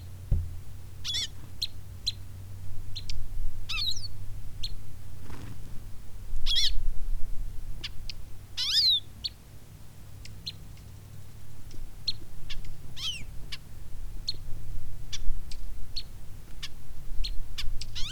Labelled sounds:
Thick-billed Siskin (Spinus crassirostris)
- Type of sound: call